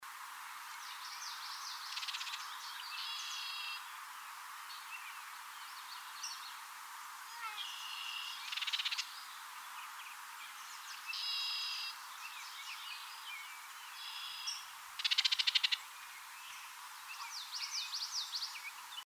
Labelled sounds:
Baltimore Oriole (Icterus galbula)
- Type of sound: call
- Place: Paint Creek Trail--Gallagher to Gunn, Oakland County, Michigan, United States
- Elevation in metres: 260
- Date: 2016-05-10 11:00
- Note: Chatter at 0:1.7, 0:8.4, 0:14.8 Editing: High-pass filter, cutoff frequency 1kHz, some amplification. Equipment: Olympus WS-822 digital recorder with Audio-technica ATR 6550 shotgun